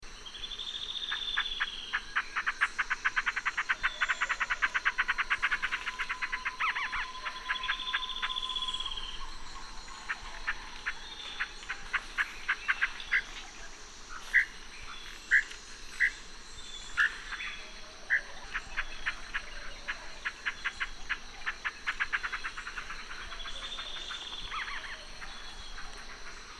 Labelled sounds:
White-streaked Antvireo (Dysithamnus leucostictus)
- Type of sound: call
- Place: Wildsumaco, 5km NW Guagua Sumaco, Napo, Ecuador
- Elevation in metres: 1400
- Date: 2011-01-27 10:00